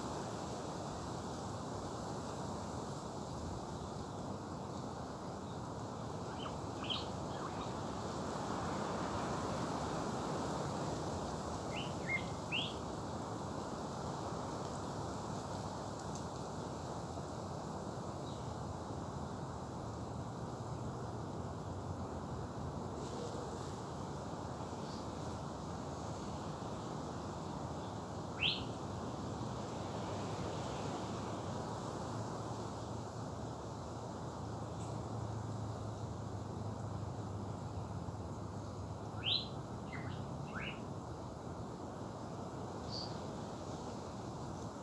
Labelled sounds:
White-breasted Whistler (Pachycephala lanioides)
- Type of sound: call